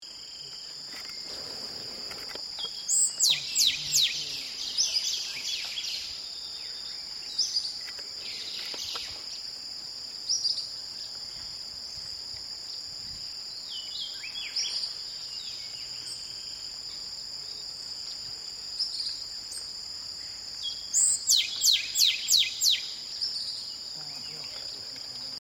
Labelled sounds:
Green-backed Sparrow (Arremonops chloronotus)
- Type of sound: song
- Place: Parque Arqueológico Los Naranjos, along canal, Santa Cruz de Yojoa, Cortés, Honduras
- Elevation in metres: 650
- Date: 2014-02-09 06:00